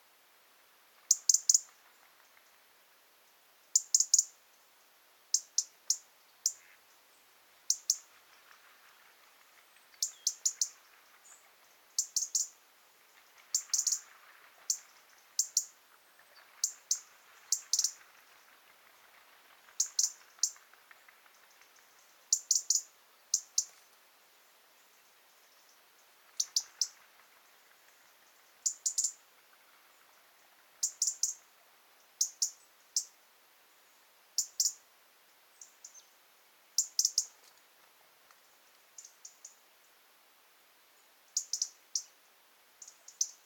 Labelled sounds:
European Robin (Erithacus rubecula)
- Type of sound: call